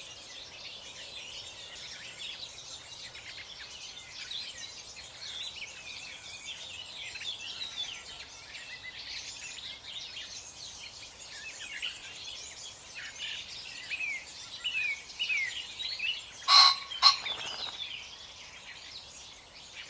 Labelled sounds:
Common Pheasant (Phasianus colchicus)
- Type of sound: song